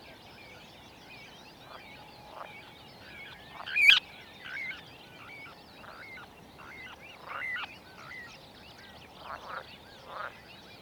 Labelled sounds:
Little Ringed Plover (Charadrius dubius)